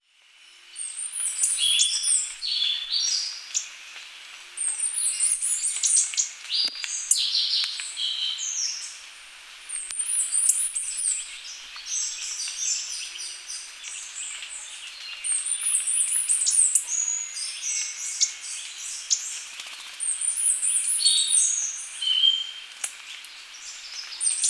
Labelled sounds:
Chestnut-capped Brushfinch (Arremon brunneinucha)
- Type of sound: song
- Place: Napo: 'Cabañas San Isidro', 1-2 km SW Cosanga, Ecuador
- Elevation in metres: 2100
- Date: 2024-03-09 07:03